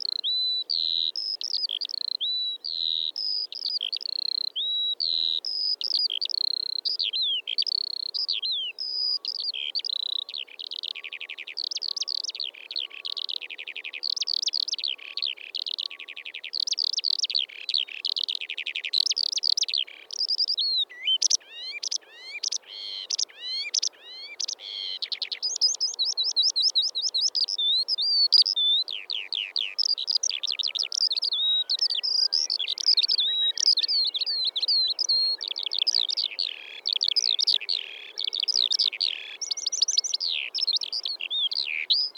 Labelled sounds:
Eurasian Skylark (Alauda arvensis)
- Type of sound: song